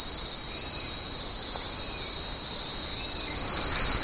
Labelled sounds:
Black Hawk-Eagle (Spizaetus tyrannus)
- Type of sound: call
- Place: Timbaúba, Pernambuco, Brazil
- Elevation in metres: 440
- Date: 2012-04-16 10:32